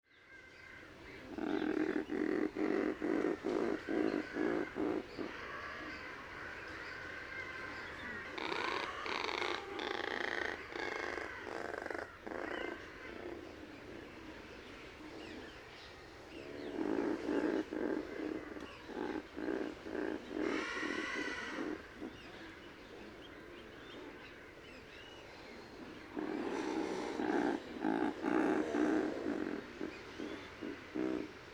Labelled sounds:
Razorbill (Alca torda)
- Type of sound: call
- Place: Stora Karlsö, Gotland, Sweden
- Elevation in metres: 30
- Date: 2018-07-06 00:03
- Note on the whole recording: Call from breeding clif